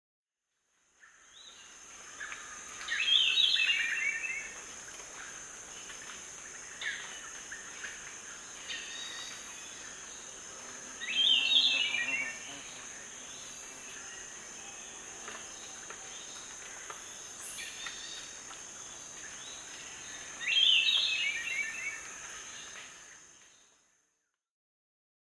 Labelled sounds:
Puff-backed Bulbul (Euptilotus eutilotus)
- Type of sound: song
- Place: Lower Kinabatangan River, Sabah, Borneo, Malaysia
- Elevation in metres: 10
- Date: 2011-10-12 08:00
- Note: Singing from well-recovered secondary forest